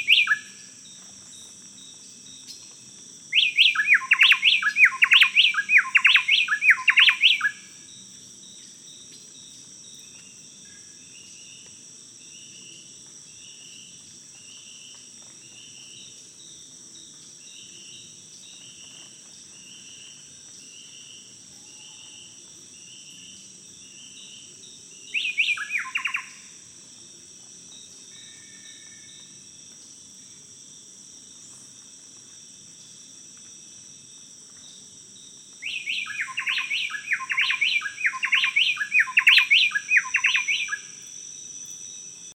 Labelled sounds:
Moustached Wren (Pheugopedius genibarbis)
- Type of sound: song